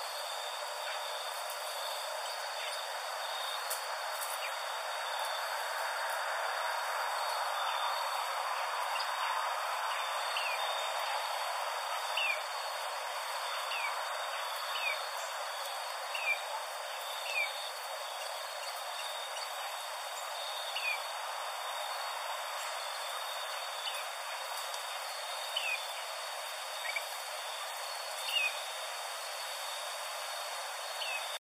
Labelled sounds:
Carolina Wren (Thryothorus ludovicianus)